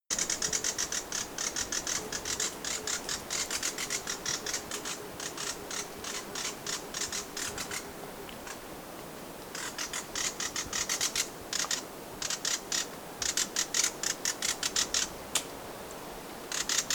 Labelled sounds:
Rubeho Akalat (Sheppardia aurantiithorax)
- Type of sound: call
- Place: Dibililo camp, Mafwemiro forest, Mpwapwa, Dodoma Region, Tanzania
- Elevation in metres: 1972
- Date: 2019-06-10 16:02